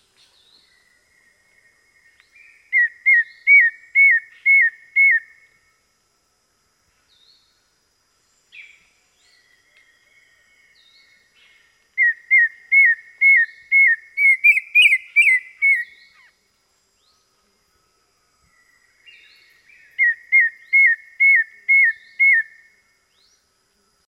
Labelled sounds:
White-shouldered Antbird (Percnostola melanoceps)